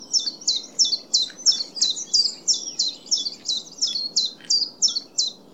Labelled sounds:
Common Chiffchaff (Phylloscopus collybita)
- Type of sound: song
- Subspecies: collybita
- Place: Urdenbacher Kämpen, Düsseldorf, Nordrhein-Westfalen, Germany
- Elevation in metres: 40
- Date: 2022-04-28 08:00